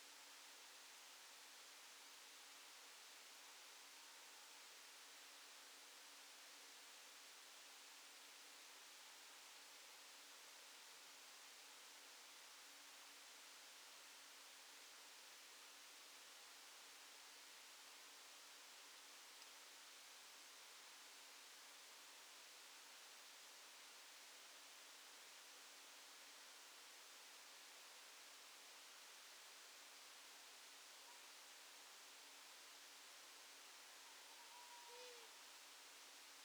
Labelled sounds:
Long-eared Owl (Asio otus)
- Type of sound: song